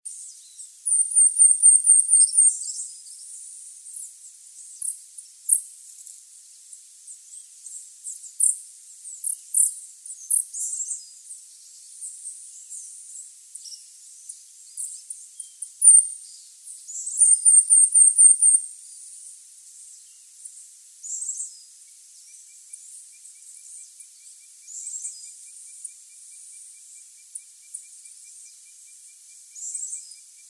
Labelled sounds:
Dotted Tanager (Ixothraupis varia)
- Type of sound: call, song
- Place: Tarapoto, KM 14, Peru
- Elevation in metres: 900
- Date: 2010-12-27